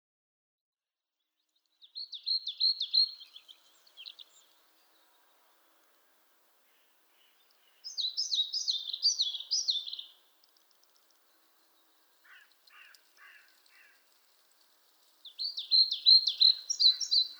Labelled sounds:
European Pied Flycatcher (Ficedula hypoleuca)
- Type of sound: song
- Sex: female, male
- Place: Elverum, Hedmark, Norway
- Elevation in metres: 200
- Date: 2013-05-31 14:00